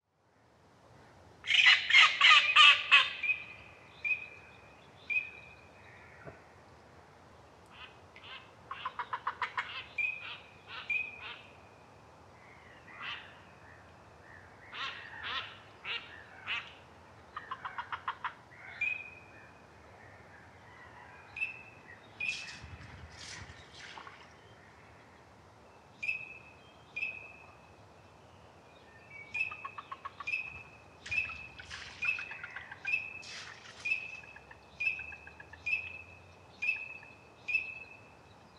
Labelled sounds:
Eurasian Teal (Anas crecca)
- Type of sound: call
- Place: Fårskäret, Nordmaling Municipality, Västerbottens län, Sweden
- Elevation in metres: 0
- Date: 2023-05-04 04:30